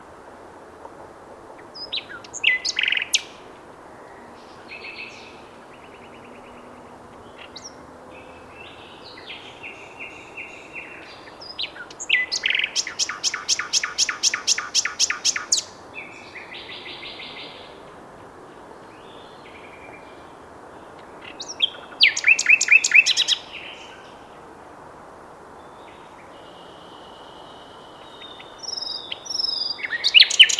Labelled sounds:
Common Nightingale (Luscinia megarhynchos)
- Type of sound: song
- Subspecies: megarhynchos
- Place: Bornholmer Straße-Pankow, Berlin, Germany
- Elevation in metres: 50
- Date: 2013-04-21 01:01
- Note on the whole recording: Song of 5th male along the railway dam between Bornholmer Str. and Pankow. In background several other males and trains. This recording is not filtered or altered at all